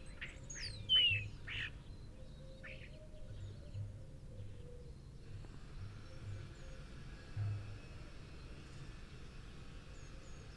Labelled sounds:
Common Starling (Sturnus vulgaris)